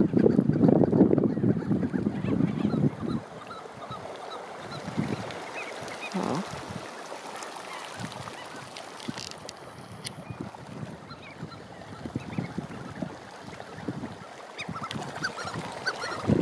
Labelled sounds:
Fluttering Shearwater (Puffinus gavia)
- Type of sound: call